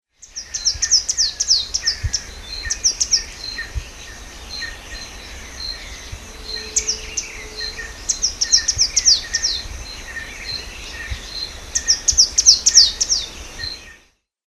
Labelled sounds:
Hooded Tanager (Nemosia pileata)
- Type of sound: song
- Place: Gentio do Ouro, Bahia., Brazil
- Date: 2010-12-08 8:40